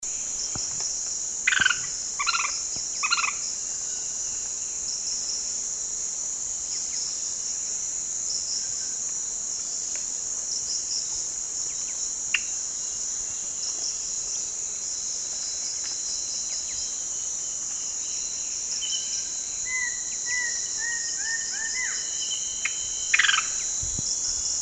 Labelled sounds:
Rusty-fronted Tody-Flycatcher (Poecilotriccus latirostris)
- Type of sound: call, song
- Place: San Lorenzo, Loreto, Peru
- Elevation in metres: 160
- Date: 2013-06-11 06:30